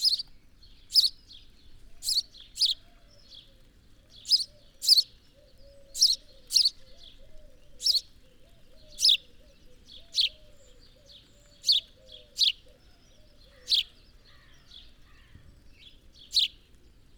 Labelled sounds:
Eurasian Tree Sparrow (Passer montanus)
- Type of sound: call